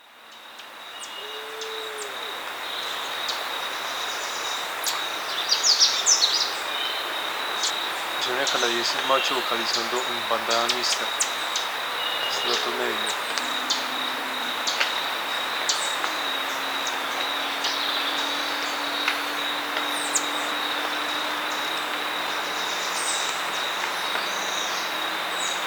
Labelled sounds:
Canada Warbler (Cardellina canadensis)
- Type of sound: song
- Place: Corredor biológico Pavas-Laureles, Vereda Cruces, Filandia, Quindío, Colombia
- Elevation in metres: 1970
- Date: 2008-01-18 06:35